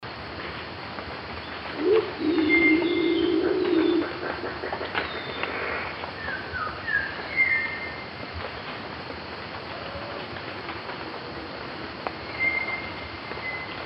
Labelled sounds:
Cinnamon-bellied Imperial Pigeon (Ducula basilica)
- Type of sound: song
- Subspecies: basilica
- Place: Buli Road, East Halmahera, North Maluku, Indonesia
- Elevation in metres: 470
- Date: 2014-08-23 07:19